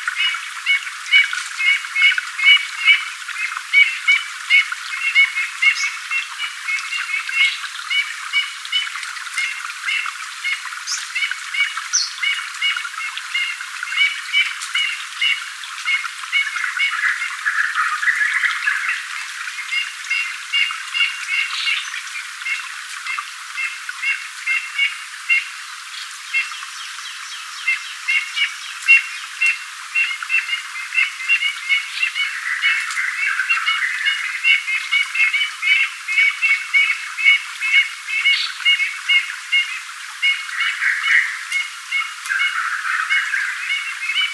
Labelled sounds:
Tanzanian Illadopsis (Illadopsis distans)
- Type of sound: call